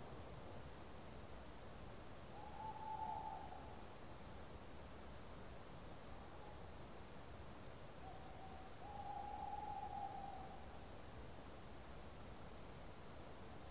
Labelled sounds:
Tawny Owl (Strix aluco)
- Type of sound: song